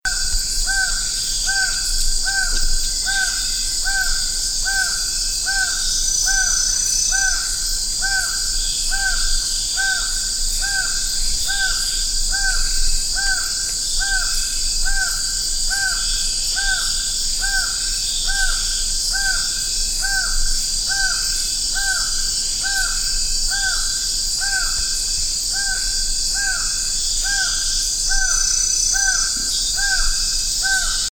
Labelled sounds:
Lined Forest Falcon (Micrastur gilvicollis)
- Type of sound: call
- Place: Carrasco, Cochabamba Department, Bolivia
- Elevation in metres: 320
- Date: 2019-02-04 19:15